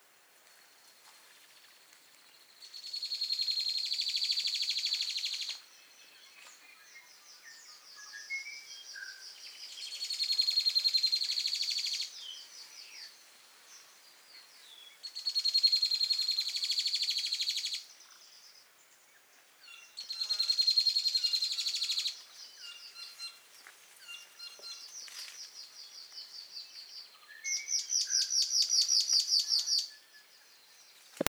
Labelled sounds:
Whitehead (Mohoua albicilla)